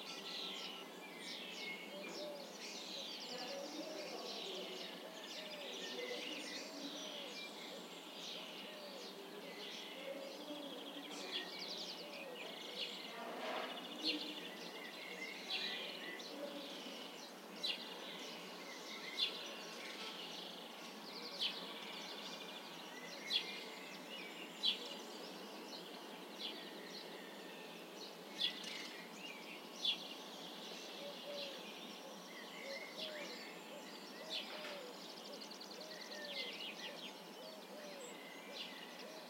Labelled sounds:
Eurasian Collared Dove (Streptopelia decaocto)